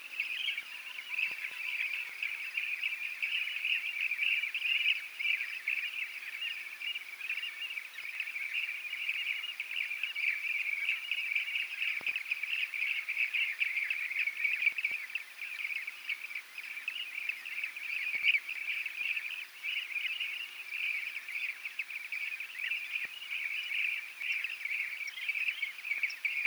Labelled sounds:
Blue-cheeked Bee-eater (Merops persicus)
- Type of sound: call